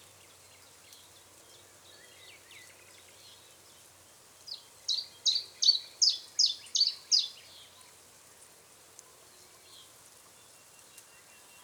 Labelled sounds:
Common Chiffchaff (Phylloscopus collybita)
- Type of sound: song